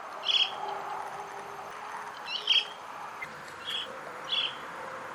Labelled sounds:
Boat-billed Flycatcher (Megarynchus pitangua)
- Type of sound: call
- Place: Cristianópolis, Fazenda Marco Polo - Goiás, Brazil
- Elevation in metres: 800
- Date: 2022-07-09 17:48